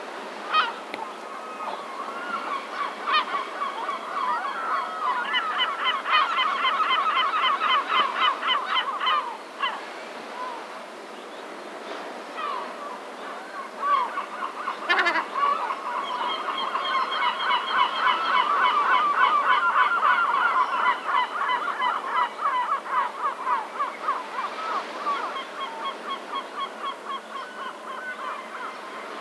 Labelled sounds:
Yellow-legged Gull (Larus michahellis)
- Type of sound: call
- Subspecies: michahellis
- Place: Alvor, Portimão, Faro, Portugal
- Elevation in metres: 30
- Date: 2019-07-05 06:30